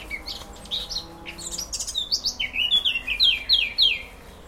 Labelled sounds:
Eurasian Blackcap (Sylvia atricapilla)
- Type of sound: song
- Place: Saint-Genis-les-Ollières, Rhône, Rhone-Alpes, France
- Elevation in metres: 240
- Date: 2013-06-30 16:00
- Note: at least 3 birds are singing like this, with that 3 notes ending the sentences